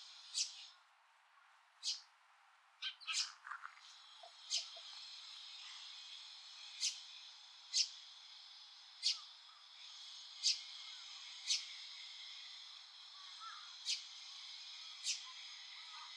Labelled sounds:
Eurasian Tree Sparrow (Passer montanus)